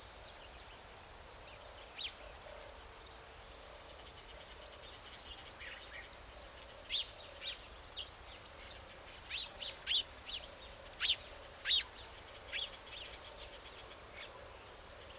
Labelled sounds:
Spanish Sparrow (Passer hispaniolensis)
- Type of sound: call, flight call
- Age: adult
- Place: Córdoba (near Santa Cruz), Córdoba, Andalucía, Spain
- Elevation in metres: 280
- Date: 2022-07-06
- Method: in the hand